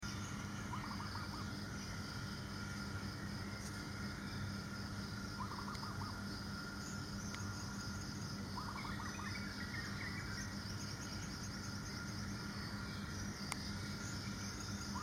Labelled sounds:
Zebra Dove (Geopelia striata)
- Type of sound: song
- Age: adult
- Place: Nai Yang Beach National Park, Thailand
- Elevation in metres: 10
- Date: 2023-01-22 07:30
- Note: A bird calling from the resort garden in the early morning